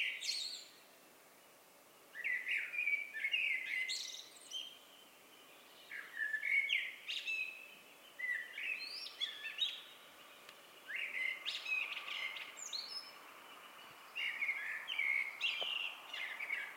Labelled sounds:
Common Blackbird (Turdus merula)
- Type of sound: song